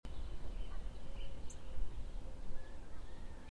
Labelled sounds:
Little Bunting (Emberiza pusilla)
- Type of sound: call
- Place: Schiermonnikoog, Schiermonnikoog, Friesland, Netherlands
- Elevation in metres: 0
- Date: 2022-01-24 13:30